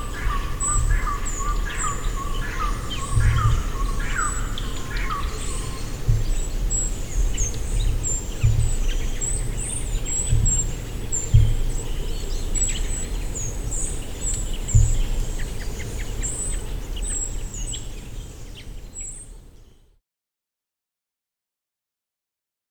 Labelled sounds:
Long-tailed Wood Partridge (Dendrortyx macroura)
- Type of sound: song